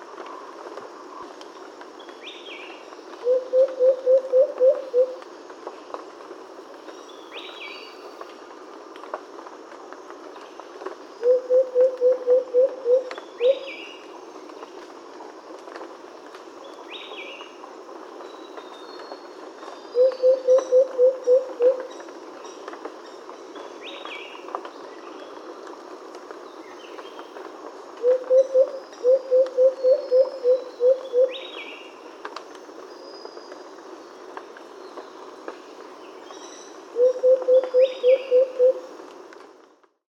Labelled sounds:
Black Laughingthrush (Melanocichla lugubris)
- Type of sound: song